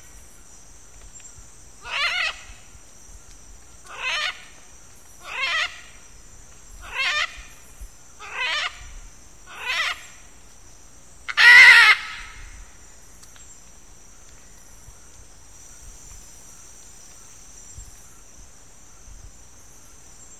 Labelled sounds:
Red-and-green Macaw (Ara chloropterus)
- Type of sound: call